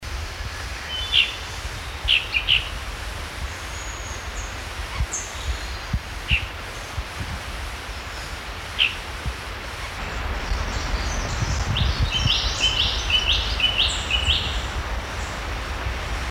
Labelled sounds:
Long-tailed Triller (Lalage leucopyga)
- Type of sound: call, song
- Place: Baranaigasi Ridge, Makira, Solomon Islands
- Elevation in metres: 900
- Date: 2006-12-02 13:00
- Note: Tape ref. B 659, 669